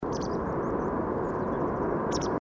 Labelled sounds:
White Wagtail (Motacilla alba)
- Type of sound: call
- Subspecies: yarrellii
- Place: London Borough of Havering (near Rainham), Greater London, England, United Kingdom
- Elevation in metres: 0
- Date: 2016-10-29 17:00